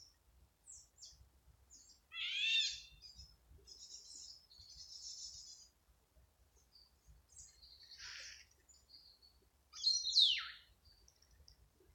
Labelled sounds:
Eurasian Golden Oriole (Oriolus oriolus)
- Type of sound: song